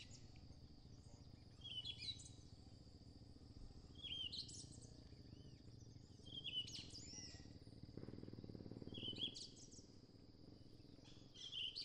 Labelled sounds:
Glossy-black Thrush (Turdus serranus)
- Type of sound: song